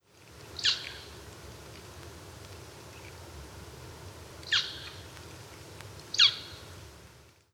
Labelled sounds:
Boreal Owl (Aegolius funereus)
- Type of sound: call
- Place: Bådahällan, Umeå Municipality, Västerbotten County, Sweden
- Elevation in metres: 0
- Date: 2022-12-02 06:00